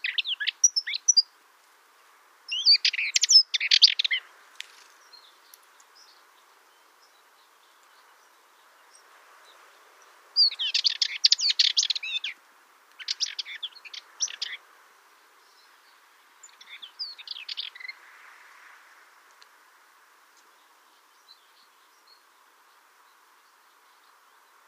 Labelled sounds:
Sardinian Warbler (Curruca melanocephala)
- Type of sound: song